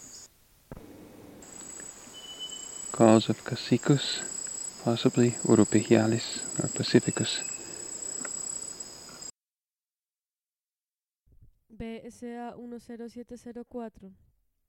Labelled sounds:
Scarlet-rumped Cacique (Cacicus microrhynchus)
- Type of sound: song